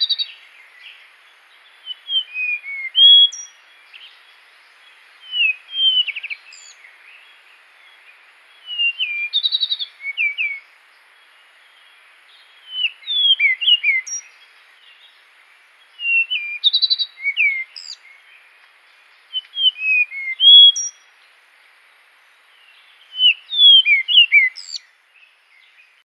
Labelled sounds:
Brown Scrub Robin (Cercotrichas signata)
- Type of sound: song